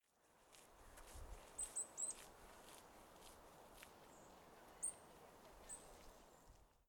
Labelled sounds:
Eurasian Nuthatch (Sitta europaea)
- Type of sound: flight call
- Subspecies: europaea
- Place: Vartiokylänlahti, Helsinki, Uusimaa, Finland
- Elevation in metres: 0
- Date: 2019-11-01 12:15